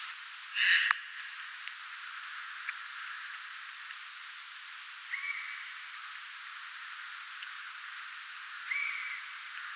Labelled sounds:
Eurasian Jay (Garrulus glandarius)
- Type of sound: call
- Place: Augsburg, Haunstetten-Ost, Siebentischwald, Germany
- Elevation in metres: 500
- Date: 2016-01-01 08:30
- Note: "buzzard call & Rätschen" - in mixed forest -- sound was trapped